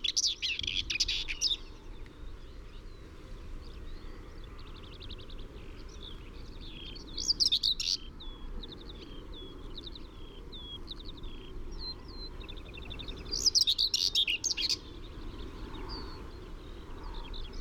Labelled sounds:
Common Whitethroat (Curruca communis)
- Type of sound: song